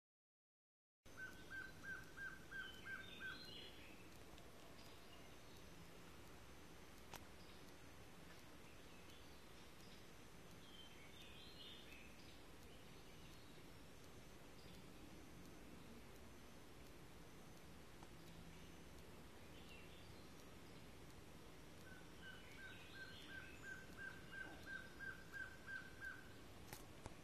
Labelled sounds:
Gartered Trogon (Trogon caligatus)
- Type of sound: call
- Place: Macuspana Municipality, Tabasco, Mexico
- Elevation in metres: 220
- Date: 2014-04-15 9:00